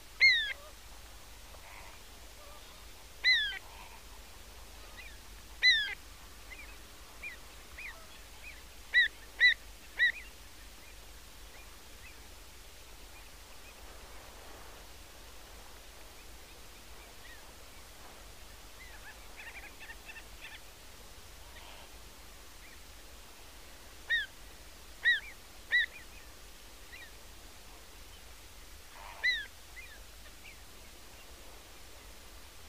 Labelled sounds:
Pied Avocet (Recurvirostra avosetta)
- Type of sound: call